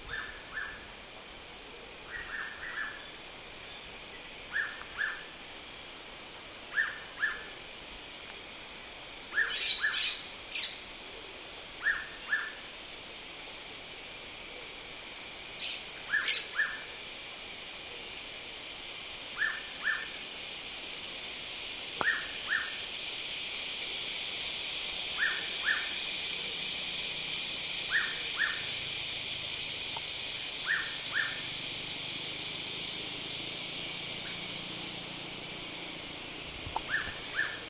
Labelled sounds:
Hooded Pitta (Pitta sordida)
- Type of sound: song